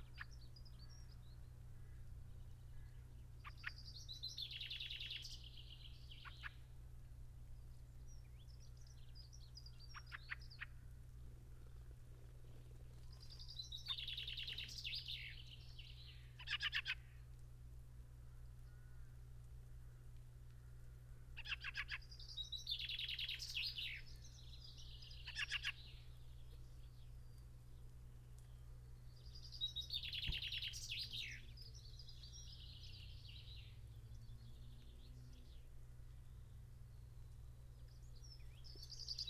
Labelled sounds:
Fieldfare (Turdus pilaris)
- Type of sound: call